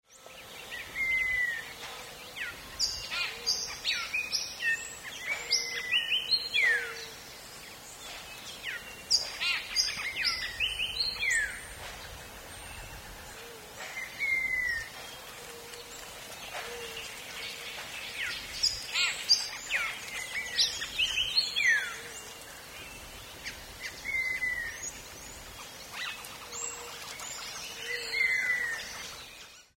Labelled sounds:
Cinnamon Attila (Attila cinnamomeus)
- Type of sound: call
- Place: Maturin-La Pica, Venezuela
- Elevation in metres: 50
- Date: 2007-03-25 08:00